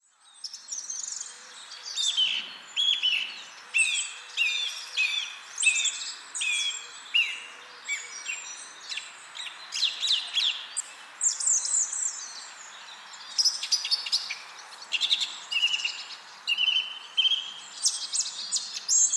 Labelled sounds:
Song Thrush (Turdus philomelos)
- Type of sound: song
- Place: Dommelplantsoen, Eindhoven, Noord-Brabant, Netherlands
- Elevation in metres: 20
- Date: 2023-02-04 10:31